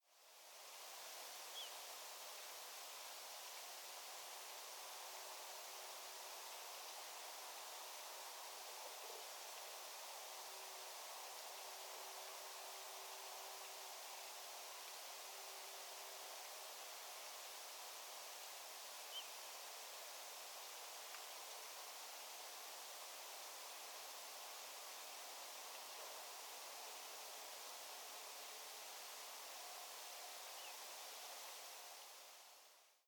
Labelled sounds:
Little Ringed Plover (Charadrius dubius)
- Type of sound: nocturnal flight call
- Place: Tarnos, Landes, Nouvelle-Aquitaine, France
- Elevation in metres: 40
- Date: 2022-05-16 03:35